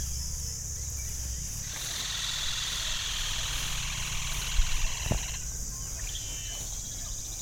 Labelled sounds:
White-throated Crake (Laterallus albigularis)
- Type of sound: song
- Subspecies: cinereiceps
- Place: Caño Negro Widlife Refuge, Alajuela, Costa Rica
- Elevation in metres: 30
- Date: 2022-04-16 07:30